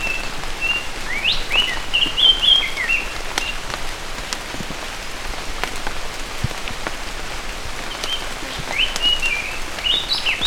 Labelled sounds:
White-chinned Myzomela (Myzomela albigula)
- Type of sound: song
- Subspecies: albigula
- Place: Damunu, Rossel I, Milne Bay Province, Papua New Guinea
- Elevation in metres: 120
- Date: 2017-04-29 07:30